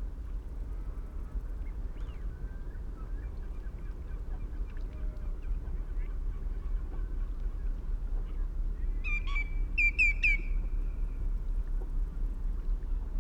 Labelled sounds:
Common Greenshank (Tringa nebularia)
- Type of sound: call